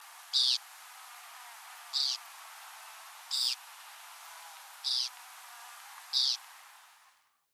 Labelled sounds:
Corn Bunting (Emberiza calandra)
- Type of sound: call
- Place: Cabras, Provincia di Oristano, Sardegna, Italy
- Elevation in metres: 0
- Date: 2017-05-14 10:30
- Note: same ind. as XC370655